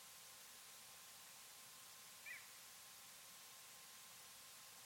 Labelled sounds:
Little Bittern (Ixobrychus minutus)
- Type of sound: nocturnal flight call
- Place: Saint-Avertin, Indre-et-Loire, Centre-Val de Loire, France
- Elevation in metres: 80
- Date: 2021-09-16 01:33